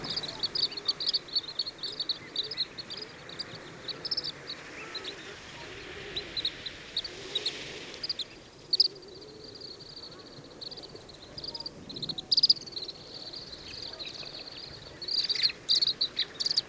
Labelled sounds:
Little Stint (Calidris minuta)
- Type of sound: flight call
- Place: Ögiy, Ulziit, Arkhangai, Mongolia
- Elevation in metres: 1300
- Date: 2022-09-09 08:00